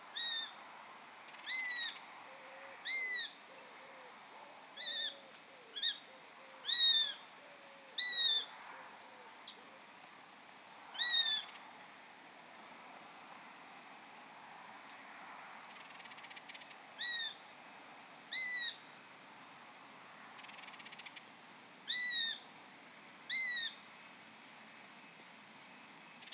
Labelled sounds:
Eurasian Sparrowhawk (Accipiter nisus)
- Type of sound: begging call